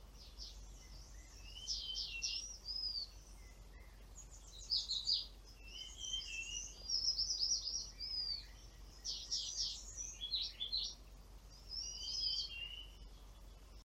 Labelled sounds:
Whistler's Warbler (Phylloscopus whistleri)
- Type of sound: song